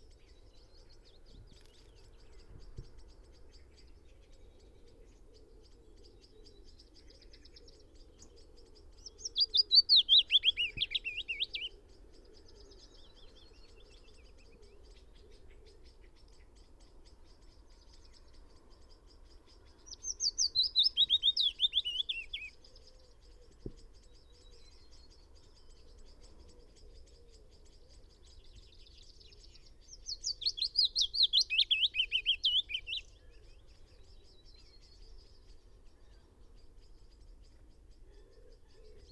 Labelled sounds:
Willow Warbler (Phylloscopus trochilus)
- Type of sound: song